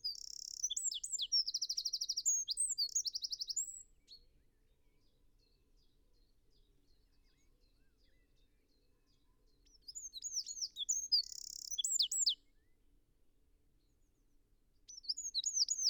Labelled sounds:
Eurasian Wren (Troglodytes troglodytes)
- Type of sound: song